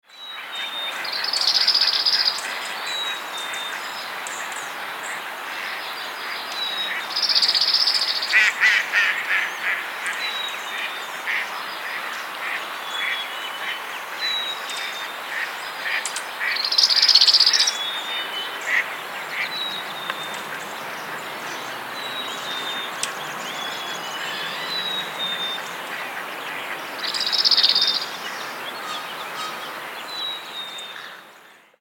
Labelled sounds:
Dark-eyed Junco (Junco hyemalis)
- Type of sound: song
- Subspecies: hyemalis
- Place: Powderhorn Park, Minneapolis, Hennepin, Minnesota, United States
- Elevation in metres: 250
- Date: 2012-03-22 08:30